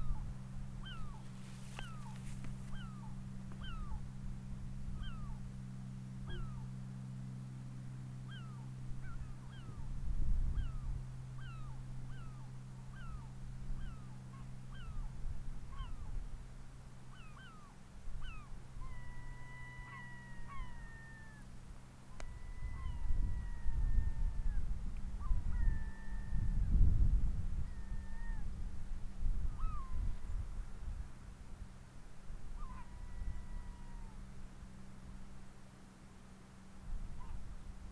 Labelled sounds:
European Herring Gull (Larus argentatus)